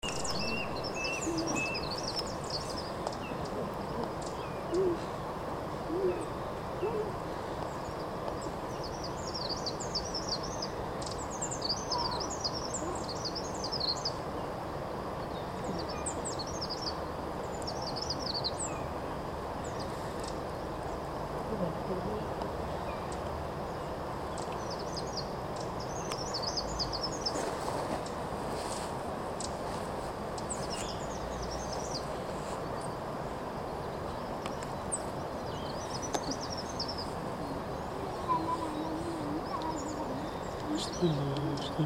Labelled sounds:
White-shouldered Fairywren (Malurus alboscapulatus)
- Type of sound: call
- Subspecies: lorentzi
- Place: Anji Valley nr Mt Hagen Enga province, Papua New Guinea
- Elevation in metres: 2000
- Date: 2014-04-16 10:00
- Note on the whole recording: I think the race here is lorentzi, my be some taxonomic significance as some races have sexes alike, others are different, and we have lowland and highland forms